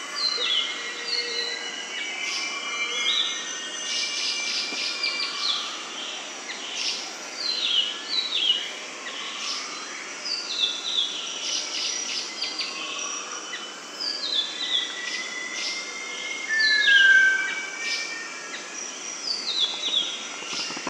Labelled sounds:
Sunda Frogmouth (Batrachostomus cornutus)
- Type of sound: call